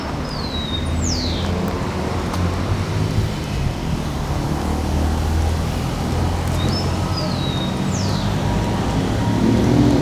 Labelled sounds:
Rufous-collared Sparrow (Zonotrichia capensis)
- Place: Manizales, Manizales, Caldas, Colombia
- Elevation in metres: 2200
- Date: 2023-10-24 15:12